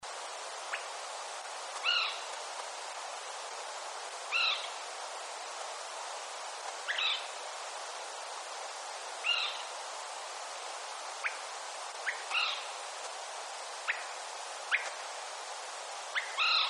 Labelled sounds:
Swainson's Thrush (Catharus ustulatus)
- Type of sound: call
- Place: Birch Creek, Alaska, United States
- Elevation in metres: 420
- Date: 2013-07-09 00:02